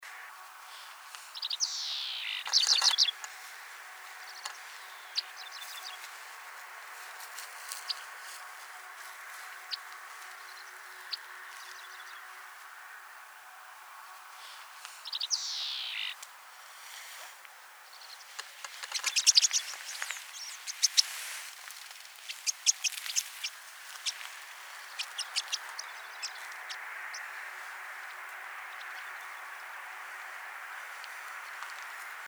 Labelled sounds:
Puna Pipit (Anthus brevirostris)
- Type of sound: call, flight call, song
- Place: La Paz Department, Bolivia
- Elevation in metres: 4000
- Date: 2013-09-19 07:30
- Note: Natural song in flight and flight calls followed by the bird plumeting towards the ground and chasing a second individual while giving several call types. Dry puna grassland in altiplano. Some highway noise in the background